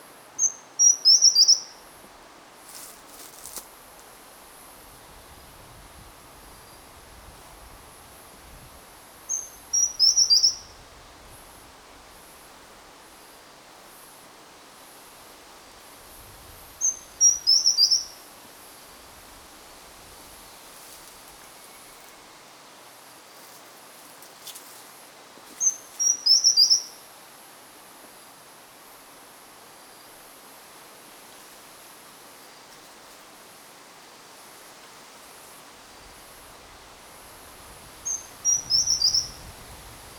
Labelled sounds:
Taiwan Cupwing (Pnoepyga formosana)
- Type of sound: song
- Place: Wuling, Taiwan
- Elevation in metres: 1900
- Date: 2020-06-21 08:30